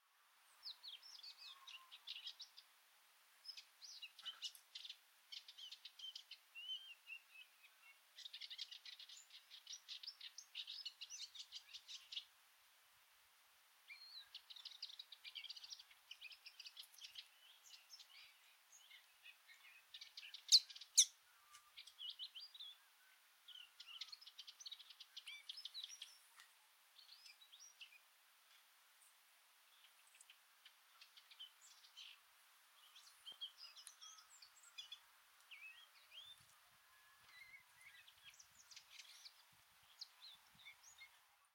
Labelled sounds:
Eastern Subalpine Warbler (Curruca cantillans)
- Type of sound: song
- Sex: male
- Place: Langue de Barbarie NP, Saint-Louis, Senegal
- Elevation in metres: 0
- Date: 2015-12-25 10:30
- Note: Softly singing (subsong?) while feeding in a bush